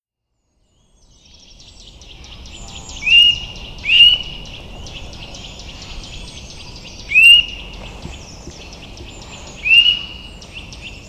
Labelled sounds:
Eurasian Nuthatch (Sitta europaea)
- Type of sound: song
- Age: adult
- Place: Plataci, Province of Cosenza, Calabria, Italy
- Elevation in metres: 1100
- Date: 2022-03-27 11:48